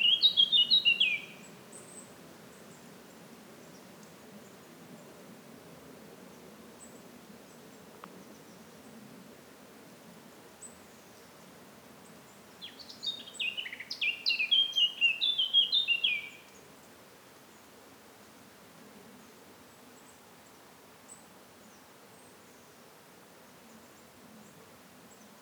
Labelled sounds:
Eurasian Blackcap (Sylvia atricapilla)